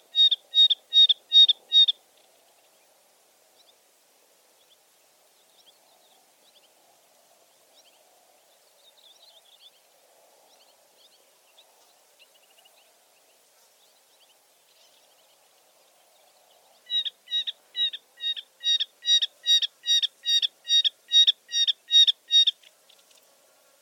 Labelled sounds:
Karoo Eremomela (Eremomela gregalis)